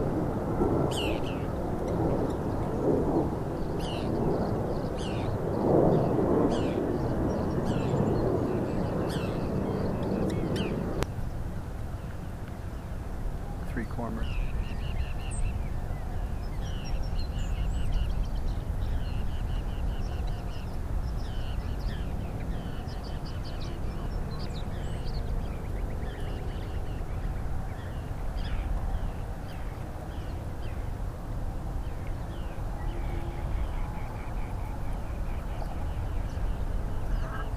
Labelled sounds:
Forster's Tern (Sterna forsteri)